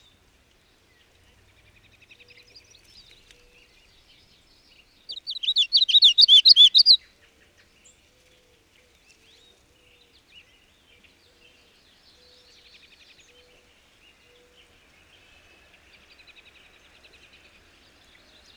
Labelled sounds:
Painted Whitestart (Myioborus pictus)
- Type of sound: song